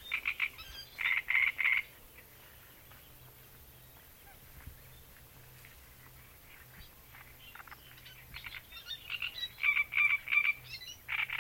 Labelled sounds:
Great Reed Warbler (Acrocephalus arundinaceus)
- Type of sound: song